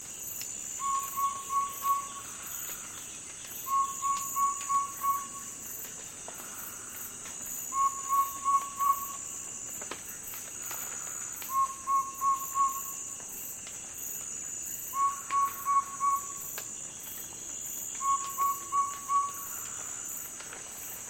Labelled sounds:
White-spotted Flufftail (Sarothrura pulchra)
- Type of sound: song
- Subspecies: pulchra
- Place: Parc National du Banco, Ivory Coast
- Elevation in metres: 30
- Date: 2016-12-19 09:00
- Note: After the rain